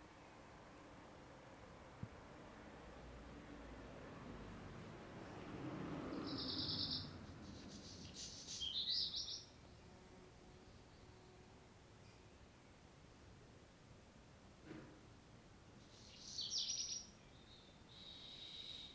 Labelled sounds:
Black Redstart (Phoenicurus ochruros)
- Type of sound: song